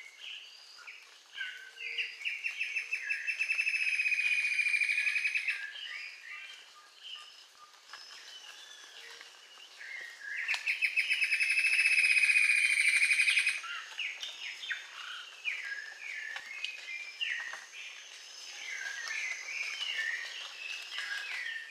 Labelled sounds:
Straight-billed Woodcreeper (Dendroplex picus)